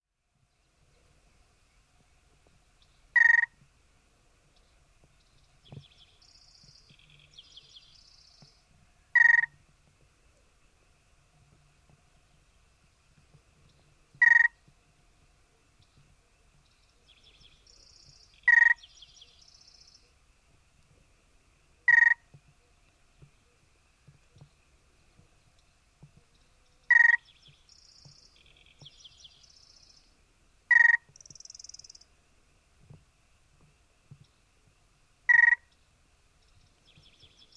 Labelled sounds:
Swinhoe's Rail (Coturnicops exquisitus)
- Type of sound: song
- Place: Muraviovka Park, Russian Federation
- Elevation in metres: 120
- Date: 2016-06-26 23:22